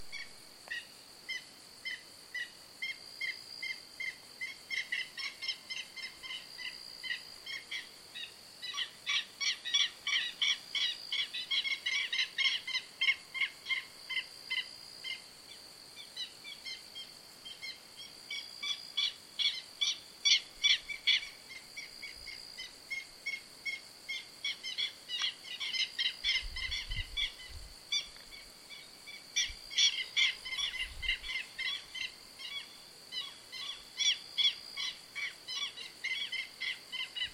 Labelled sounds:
Southern Lapwing (Vanellus chilensis)
- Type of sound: alarm call
- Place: Yanayacu Biol. Stat., Cosanga, Provincia de Napo, Ecuador
- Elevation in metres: 2100
- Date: 2009-11-24 13:30